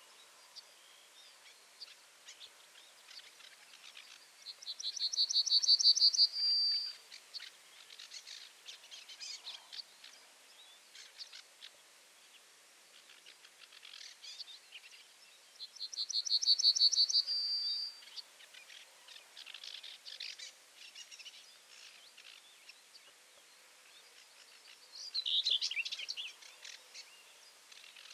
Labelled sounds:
Yellowhammer (Emberiza citrinella)
- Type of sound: song